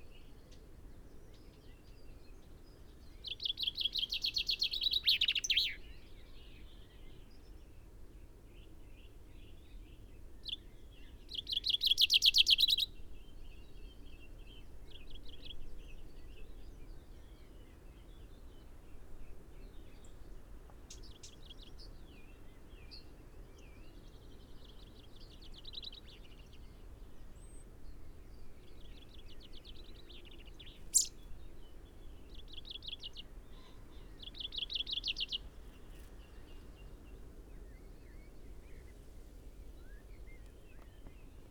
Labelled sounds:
Common Chaffinch (Fringilla coelebs)
- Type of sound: song